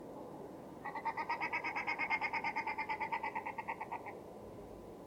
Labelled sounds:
Common Shelduck (Tadorna tadorna)
- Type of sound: flight call, nocturnal flight call
- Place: Great Britain (near Meppershall), Central Bedfordshire, England, United Kingdom
- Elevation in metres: 70
- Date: 2019-04-29 00:12